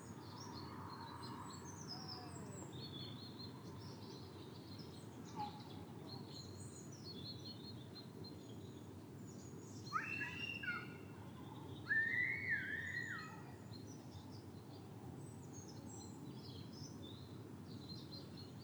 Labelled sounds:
Eurasian Blue Tit (Cyanistes caeruleus)
- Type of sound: call